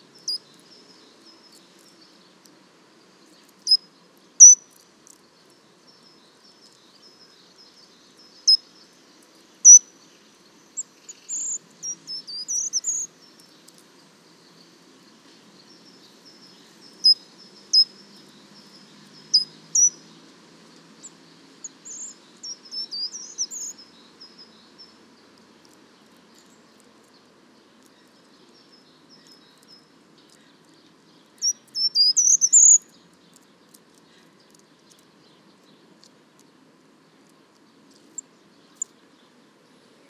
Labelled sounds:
Short-toed Treecreeper (Certhia brachydactyla)